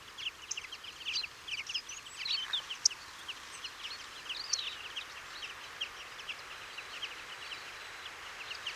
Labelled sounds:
Yellowhammer (Emberiza citrinella)
- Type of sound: flight call
- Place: Héliport CROSS Gris Nez (near Audinghen), Pas-de-Calais, Hauts-de-France, France
- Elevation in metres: 50
- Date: 2022-10-30 09:00